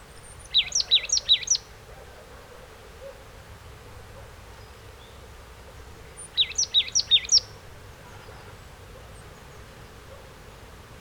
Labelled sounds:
Marsh Tit (Poecile palustris)